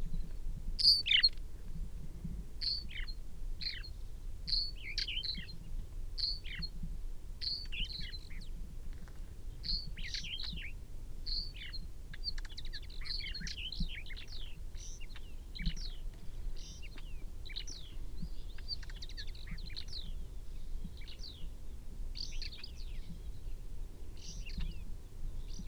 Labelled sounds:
Northern Wheatear (Oenanthe oenanthe)
- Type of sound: song
- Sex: male
- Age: adult
- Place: Arrondissement de Gap (near Gap), Hautes-Alpes, Provence-Alpes-Côte d'Azur, France
- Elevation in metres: 1800
- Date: 2023-04-24 11:00